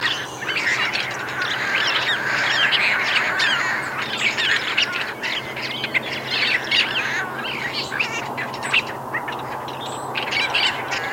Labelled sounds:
Tricolored Blackbird (Agelaius tricolor)
- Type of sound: call
- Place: Ave. B and 50th West, Lancaster, Los Angeles County, California, United States
- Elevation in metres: 700
- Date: 2015-02-01 07:38